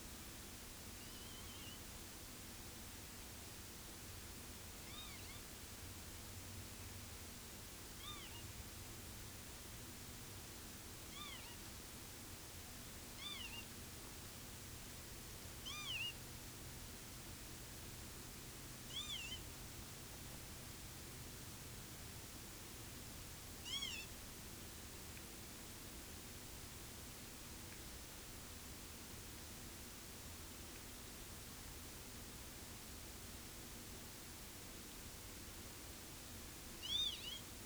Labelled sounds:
Northern Lapwing (Vanellus vanellus)
- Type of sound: call
- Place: Arrondissement de Dijon (near Busserotte-et-Montenaille), Côte-d'Or, Bourgogne-Franche-Comté, France
- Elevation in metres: 380
- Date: 2022-08-23 05:30